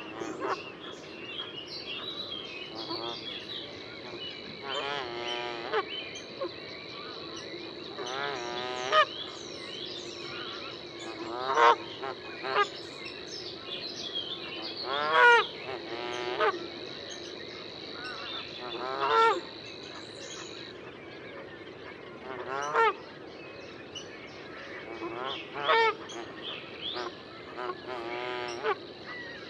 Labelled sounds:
Canada Goose (Branta canadensis)